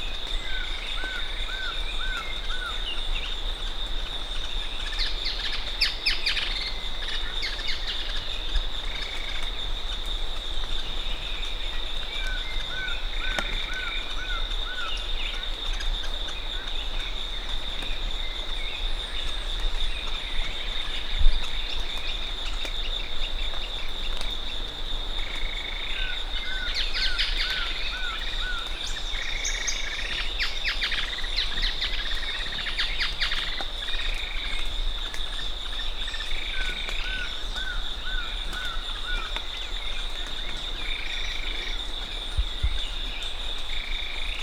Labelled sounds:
Striated Softtail (Thripophaga macroura)
- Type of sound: song